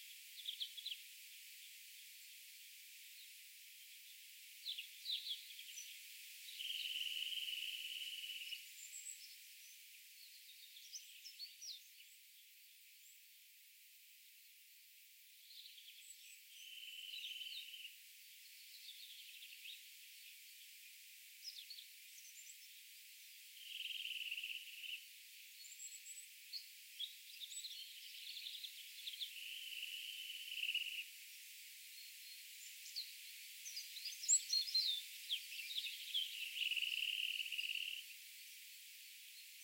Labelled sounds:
European Greenfinch (Chloris chloris)
- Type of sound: call, flight call
- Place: Neuburg-Schrobenhausen (near Neuburg), Oberbayern, Bayern, Germany
- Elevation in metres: 380
- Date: 2015-03-23 10:00
- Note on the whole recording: '--at rim of mixed forest in an 'snag-tree area'-- sound was trapped! ..."Vielen Dank an Maximilian R.!! -der meinen recorder Vorort Brachte"